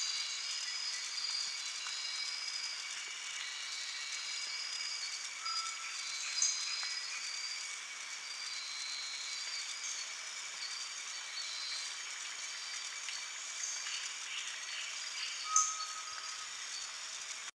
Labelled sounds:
Solitary Tinamou (Tinamus solitarius)
- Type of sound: song